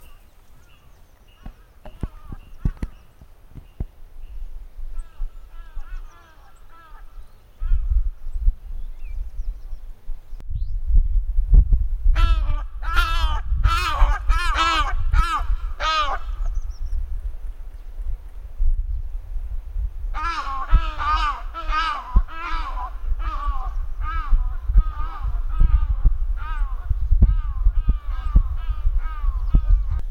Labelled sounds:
Olive Ibis (Bostrychia olivacea)
- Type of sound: call
- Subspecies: akeleyorum
- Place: Castle Lodge Mount Kenya, Kenya
- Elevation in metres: 2100
- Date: 2023-04-04 18:00